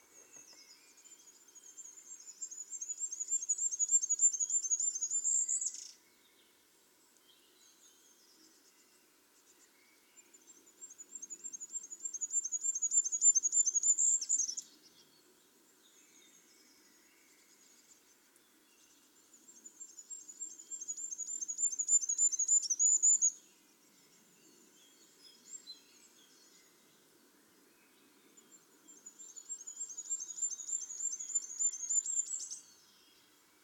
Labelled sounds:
Goldcrest (Regulus regulus)
- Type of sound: song
- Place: Raizeux, Yvelines, Île-de-France, France
- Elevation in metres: 130
- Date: 2022-04-19 19:00